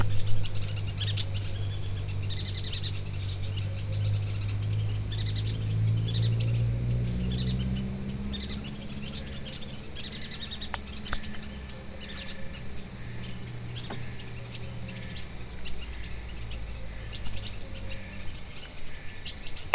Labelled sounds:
Chestnut-crested Yuhina (Staphida everetti)
- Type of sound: masl approx call
- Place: Mt Kinabalu Nr Park HQ Sabah, Malaysia
- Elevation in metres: 1563
- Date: 2019-04-06 09:00